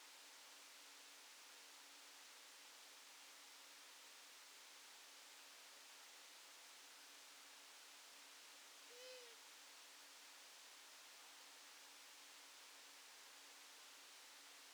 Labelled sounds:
Long-eared Owl (Asio otus)
- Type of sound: song